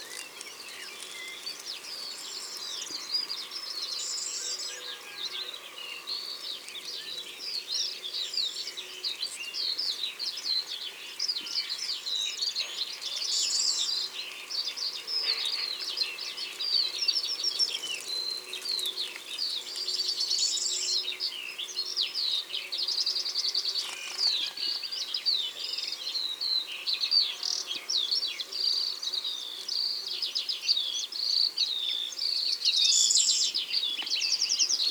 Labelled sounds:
Bluethroat (Luscinia svecica)